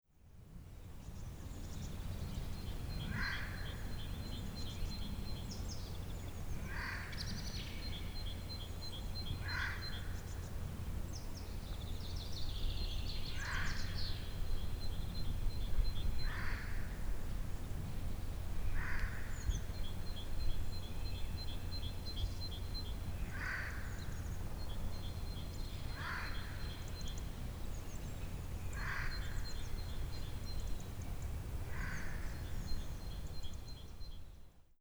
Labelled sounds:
Eurasian Jay (Garrulus glandarius)
- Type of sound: call
- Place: Naturpark Stromberg-Heuchelberg, Baden-Württemberg, Germany
- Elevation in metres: 320
- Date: 2016-03-21
- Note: Edge of forest. Late morning